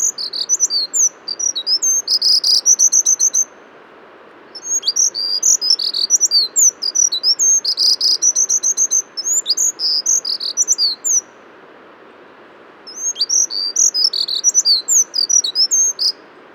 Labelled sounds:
Plumbeous Water Redstart (Phoenicurus fuliginosus)
- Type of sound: song